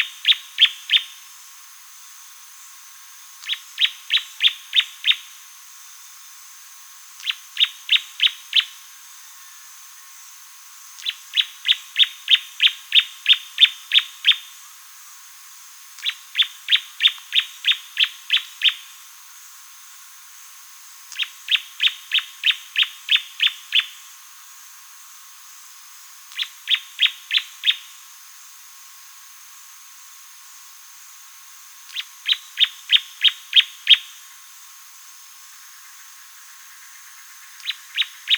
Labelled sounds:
Green-backed Camaroptera (Camaroptera brachyura)